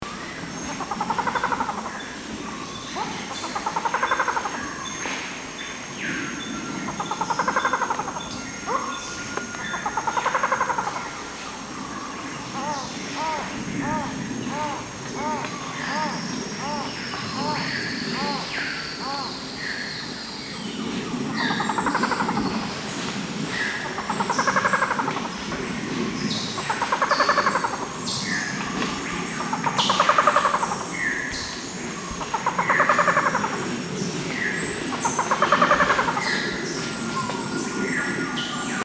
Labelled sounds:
Cryptic Forest Falcon (Micrastur mintoni)
- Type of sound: song
- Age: adult
- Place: Reserva Biologica do Gurupi, Brazil
- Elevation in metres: 190
- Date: 2019-12-03 07:00